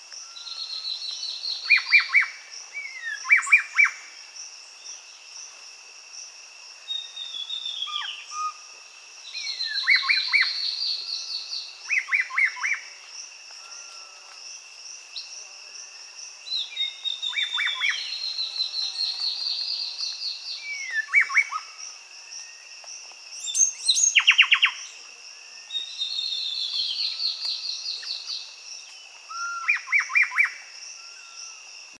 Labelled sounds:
Large-headed Flatbill (Ramphotrigon megacephalum)
- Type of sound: song